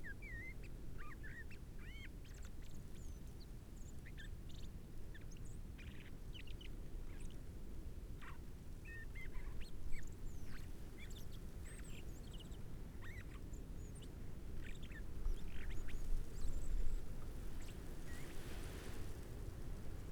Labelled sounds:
Common Blackbird (Turdus merula)